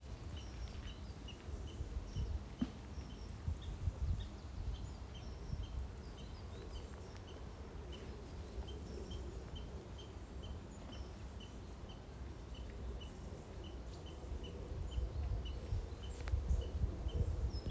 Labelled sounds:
Water Rail (Rallus aquaticus)
- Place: Abdij van Park (near Leuven), Vlaams-Brabant, Vlaams Gewest, Belgium
- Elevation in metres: 40
- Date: 2023-10-22 11:00